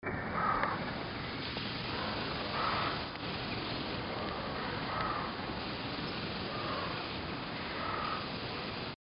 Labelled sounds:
Subdesert Mesite (Monias benschi)
- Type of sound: call
- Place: Pk32 Ranobe, Madagascar
- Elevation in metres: 50
- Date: 2010-03-03 09:18